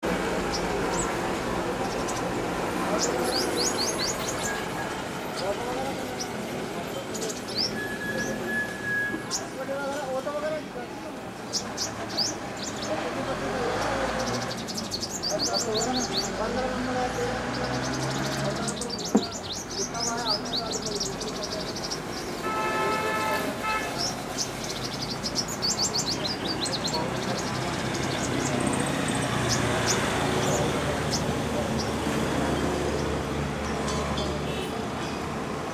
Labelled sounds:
Purple Sunbird (Cinnyris asiaticus)
- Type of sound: song
- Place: Jaipur, Rajastan, India
- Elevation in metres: 440
- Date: 2003-10-02 08:00